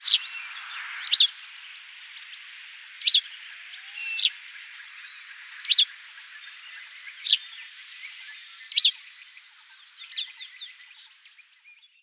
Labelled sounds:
Plain-backed Sparrow (Passer flaveolus)
- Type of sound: call
- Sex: male
- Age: adult
- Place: Tambon Mu Si, Amphoe Pak Chong, Chang Wat Nakhon Ratchasima, Thailand
- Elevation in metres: 750
- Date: 2019-03-21 07:30